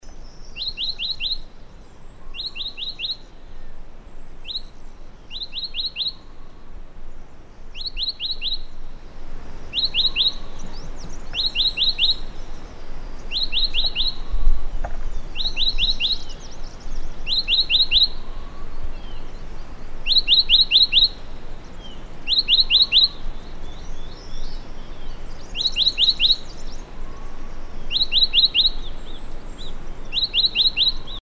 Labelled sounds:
Green Shrike-babbler (Pteruthius xanthochlorus)
- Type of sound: call
- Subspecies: xanthochlorus
- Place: Eaglenest Wildlife Sanctuary, Arunachal Pradesh, India
- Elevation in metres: 2600
- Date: 2011-04-22 11:20